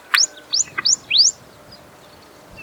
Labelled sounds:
Wailing Cisticola (Cisticola lais)
- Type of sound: call
- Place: Klerksdorp (near Hartbeesfontein), Southern DC, North West, South Africa
- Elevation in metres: 1500
- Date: 2019-01-16 07:30